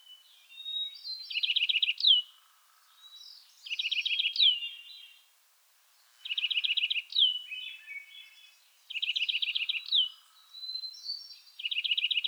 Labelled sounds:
Olive Warbler (Peucedramus taeniatus)
- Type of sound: dawn song